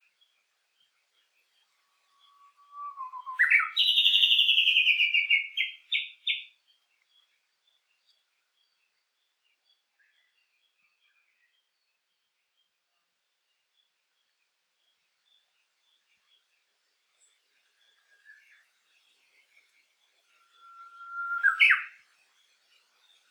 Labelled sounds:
Japanese Bush Warbler (Horornis diphone)
- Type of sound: song
- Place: Erimo-chō, Hokkaidō, Japan
- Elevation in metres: 30
- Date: 2015-07-04 10:00